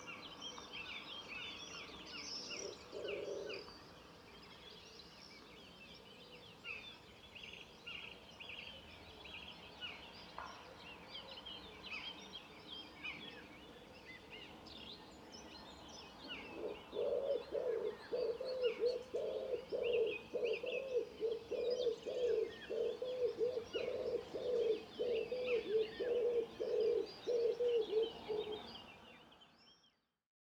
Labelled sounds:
Common Wood Pigeon (Columba palumbus)